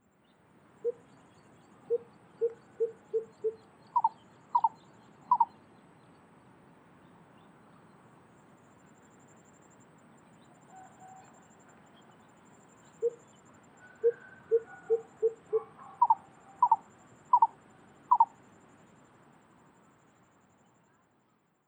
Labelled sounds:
Lesser Coucal (Centropus bengalensis)
- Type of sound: song
- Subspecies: bengalensis
- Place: Nong Khamsen wetland, Vientiane Prefecture, Laos
- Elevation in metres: 170
- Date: 2020-08-09 08:15